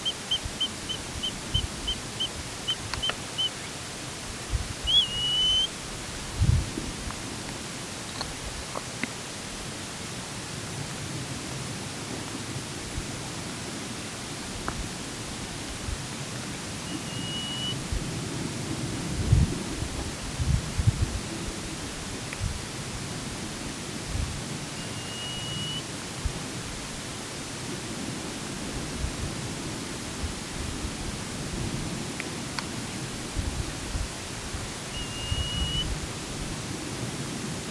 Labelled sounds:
Double-banded Courser (Rhinoptilus africanus)
- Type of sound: call